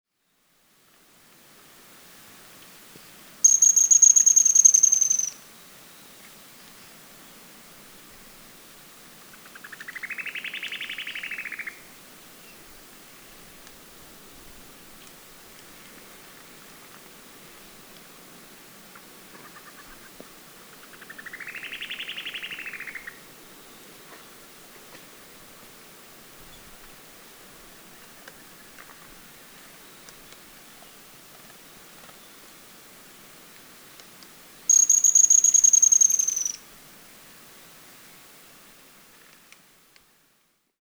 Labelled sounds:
Spotted Piculet (Picumnus pygmaeus)
- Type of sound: canto
- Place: Carrasco - Chapada do Araripe, Crato-CE, Ceará, Brazil
- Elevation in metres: 920
- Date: 2017-06-05 06:25
- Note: habitat:Mata Seca; recorder:Sony PCM-M10; microphone:Sennheiser ME-066; volume setting:6.; weather:Ensolarado